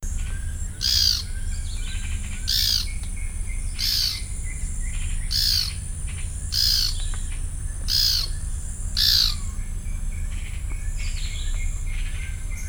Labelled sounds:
Dusky Antbird (Cercomacroides tyrannina)
- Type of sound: call
- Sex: female
- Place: Pipeline Road, Soberania National Park, Panama
- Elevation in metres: 70
- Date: 2017-07-03 07:26
- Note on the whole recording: Female singing and foraging about 3 m from me. Recording was normalized to -3 dB